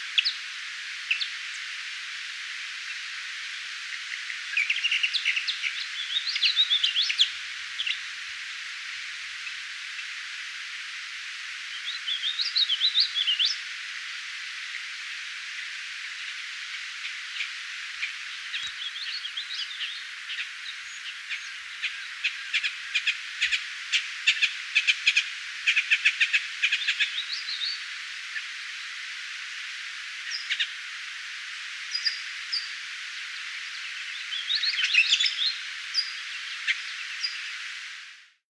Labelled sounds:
Colombian Mountain Grackle (Macroagelaius subalaris)